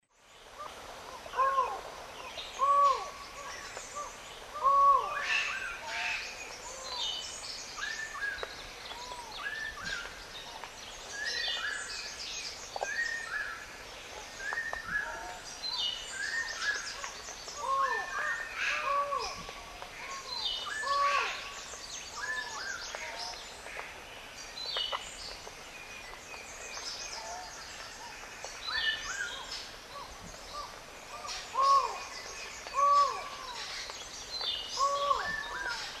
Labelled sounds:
Collared Forest Falcon (Micrastur semitorquatus)
- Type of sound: call
- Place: Montibelli, Nicaragua
- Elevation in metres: 650
- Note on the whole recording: Dawn song-calls, score for longer series in the middle